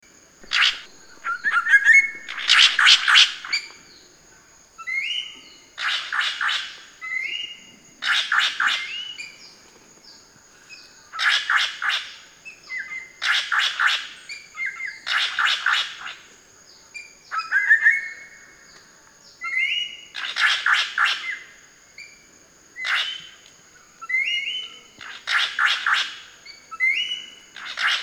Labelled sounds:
Greater Racket-tailed Drongo (Dicrurus paradiseus)
- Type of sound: call
- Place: Prey Veng, Preah Vihear, Cambodia
- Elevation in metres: 90
- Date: 2012-12-25 17:12